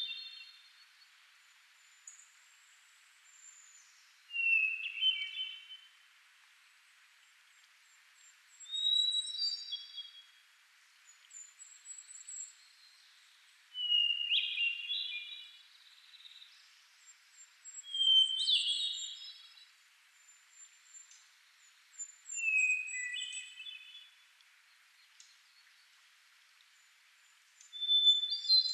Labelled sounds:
Hermit Thrush (Catharus guttatus)
- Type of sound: song